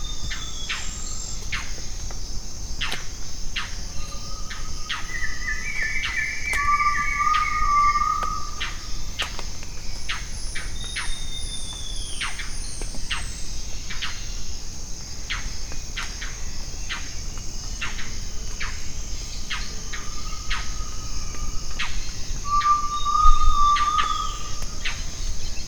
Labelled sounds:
Chestnut-crowned Foliage-gleaner (Automolus rufipileatus)
- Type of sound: call